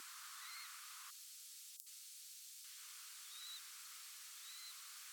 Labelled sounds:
Little Grebe (Tachybaptus ruficollis)
- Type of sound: flight call
- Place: Maarn, Utrechtse Heuvelrug, Utrecht, Netherlands
- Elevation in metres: 10
- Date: 2017-05-24 00:30
- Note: recorder runs all night to record passing migrants; break between calls shortened by 5 seconds